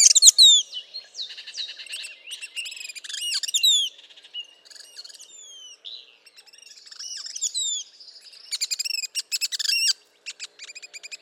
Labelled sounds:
Rose-throated Becard (Pachyramphus aglaiae)
- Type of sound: call